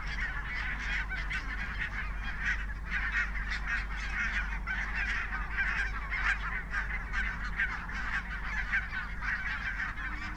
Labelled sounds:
Barnacle Goose (Branta leucopsis)